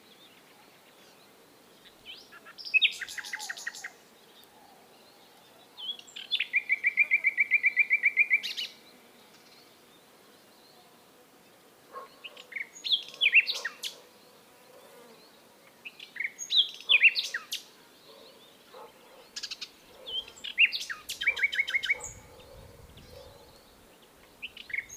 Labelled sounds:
Common Nightingale (Luscinia megarhynchos)
- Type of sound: song